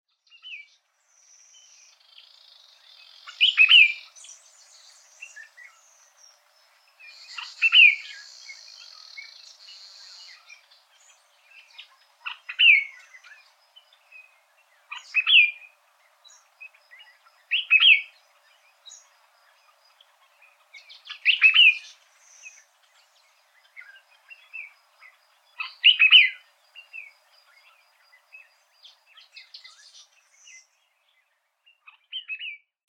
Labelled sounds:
African Red-eyed Bulbul (Pycnonotus nigricans)
- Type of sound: call
- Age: adult
- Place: City of Matlosana (near Klerksdorp), Southern DC, North West, South Africa
- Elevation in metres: 1300
- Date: 2022-02-20 14:00
- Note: Calling from wooded area along small river